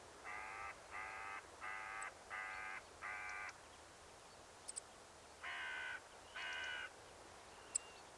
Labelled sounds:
Song Thrush (Turdus philomelos)
- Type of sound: flight call
- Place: Armorique Natural Regional Park (near Ouessant), Finistère, Bretagne, France
- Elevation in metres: 30
- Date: 2018-10-30 09:00